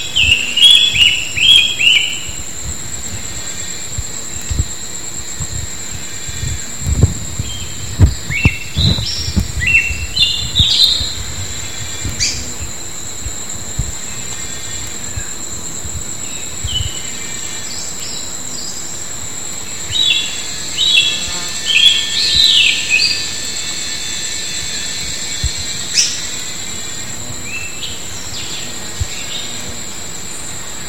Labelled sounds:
Yellow-legged Thrush (Turdus flavipes)
- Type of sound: song